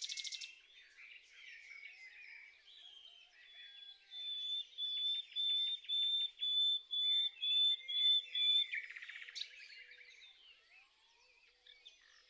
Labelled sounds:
Common Blackbird (Turdus merula)